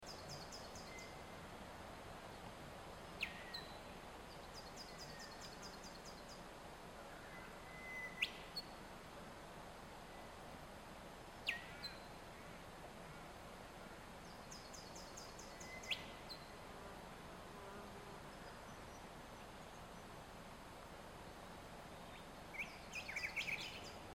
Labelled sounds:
Mistletoebird (Dicaeum hirundinaceum)
- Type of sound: call
- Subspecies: hirundinaceum
- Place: You Yangs Regional Park, Geelong, Victoria, Australia
- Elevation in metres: 80
- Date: 2015-10-23 13:30
- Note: A bird calling from open forest